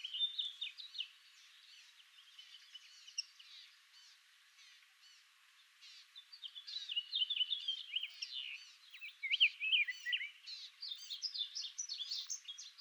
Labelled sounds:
Varied Bunting (Passerina versicolor)
- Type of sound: song